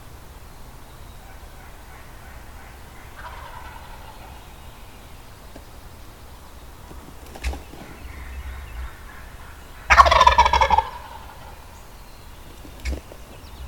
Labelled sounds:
Wild Turkey (Meleagris gallopavo)
- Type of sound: song